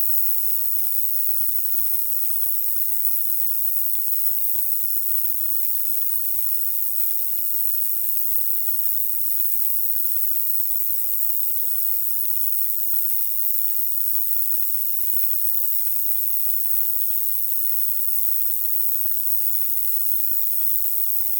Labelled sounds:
Roesel’s Bush-cricket (Roeseliana roeselii)
- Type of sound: calling song
- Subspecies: roeselii
- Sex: male
- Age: adult
- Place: Rocinj N. Gorica, Slovenia
- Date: 1979-07-21 15:30
- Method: studio recording
- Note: Filename: mero7911.wav; tape no.: U12g; langfluegeliges Tier